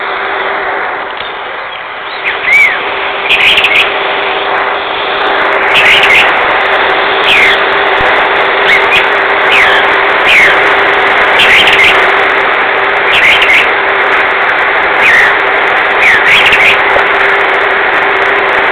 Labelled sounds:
Large Elaenia (Elaenia spectabilis)
- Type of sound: song
- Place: Bella Unión, Artigas, Uruguay
- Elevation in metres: 40
- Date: 2007-04-21